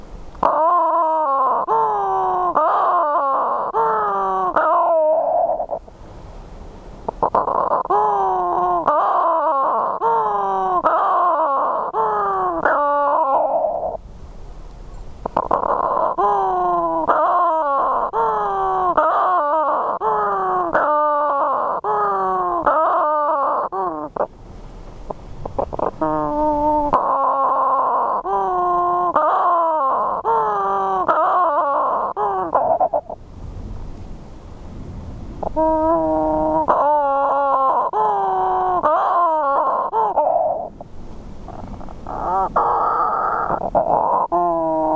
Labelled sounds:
Yelkouan Shearwater (Puffinus yelkouan)
- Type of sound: song
- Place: Île de Port-Cros, Hyères, Var, Provence-Alpes-Côte d'Azur, France
- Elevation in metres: 0
- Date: 2023-06-08 23:30